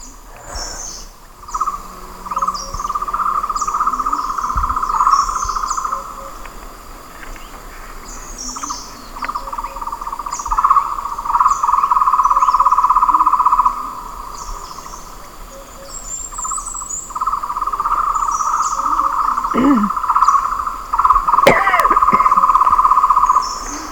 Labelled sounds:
Flame-fronted Barbet (Psilopogon armillaris)
- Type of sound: song
- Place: Bedugul, Bali, Indonesia
- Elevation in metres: 1100
- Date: 1997-08-04